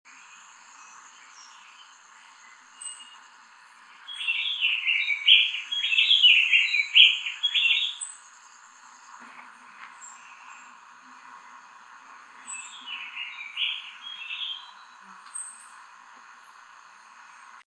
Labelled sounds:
Grey-breasted Wood Wren (Henicorhina leucophrys)
- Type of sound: song
- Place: Costa Rica Hotel Villablanca, Costa Rica
- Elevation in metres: 700
- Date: 1998-05-17